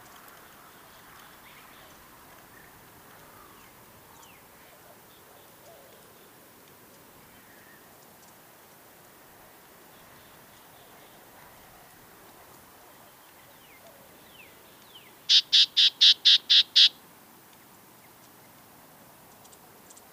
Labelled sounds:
Black-tailed Gnatcatcher (Polioptila melanura)
- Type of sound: song